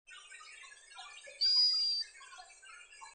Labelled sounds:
Common Sandpiper (Actitis hypoleucos)
- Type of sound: call
- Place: brazo del este, sevilla, andalucía, Spain
- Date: 2015-03-20
- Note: Rice plantations mixed with aerials and natural vegetation. Una zona donde se planta arroz mezclada con canales inundados con algo de vegetación natural y zonas valdías. Rice plantations mixed with aerials and natural vegetation. Una zona donde se planta arroz mezclada con canales inundados con algo de vegetación natural y zonas valdías